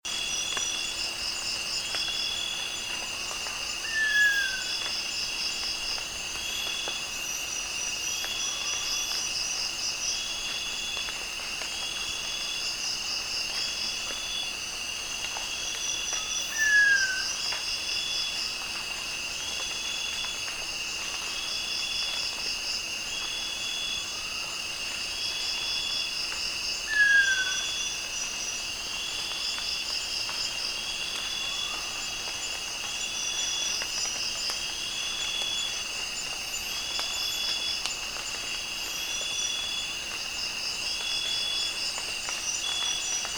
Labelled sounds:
Blyth's Frogmouth (Batrachostomus affinis)
- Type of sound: song
- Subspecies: affinis
- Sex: male
- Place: Pahang; Deerland, Malaysia
- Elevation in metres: 35
- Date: 2009-11-14 05:50